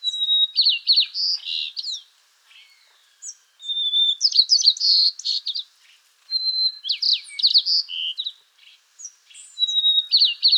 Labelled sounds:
White-crowned Sparrow (Zonotrichia leucophrys)
- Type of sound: song